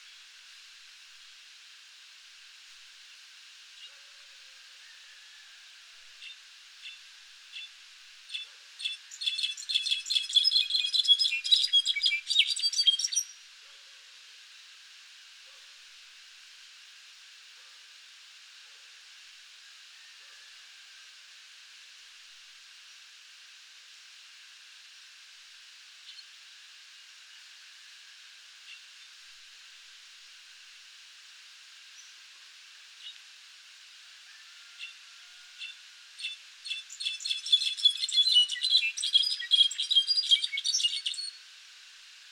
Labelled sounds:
Brown-backed Solitaire (Myadestes occidentalis)
- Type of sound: song